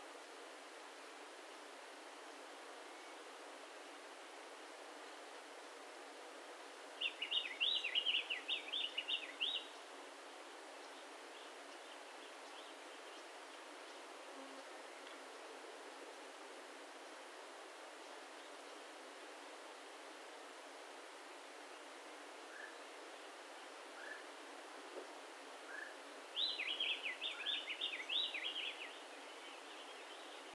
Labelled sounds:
Diademed Tanager (Stephanophorus diadematus)
- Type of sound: song